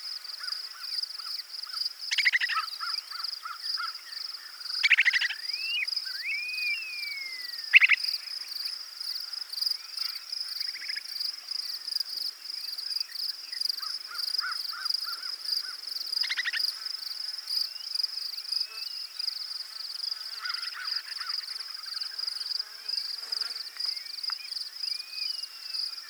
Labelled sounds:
Upland Sandpiper (Bartramia longicauda)